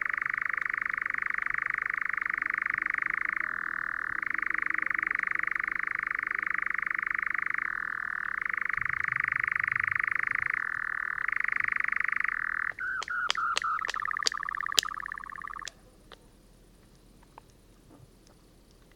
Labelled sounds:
European Nightjar (Caprimulgus europaeus)
- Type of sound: song